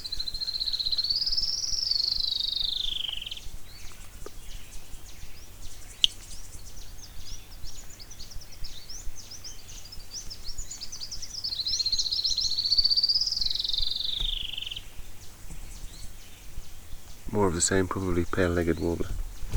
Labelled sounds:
Pale-legged Warbler (Myiothlypis signata)
- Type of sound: song